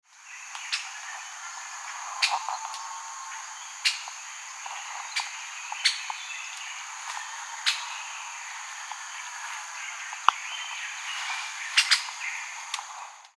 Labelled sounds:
Red-tailed Bristlebill (Bleda syndactylus)
- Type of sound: alarm call
- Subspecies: woosnami
- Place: Zimmerman Plot, Kakamega Forest, Kenya
- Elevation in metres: 1600
- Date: 2017-03-29 09:30